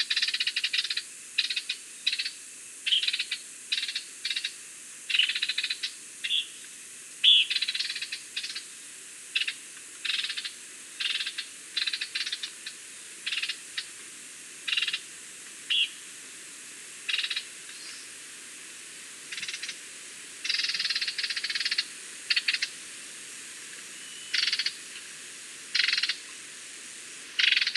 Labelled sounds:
White-breasted Wood Wren (Henicorhina leucosticta)
- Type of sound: call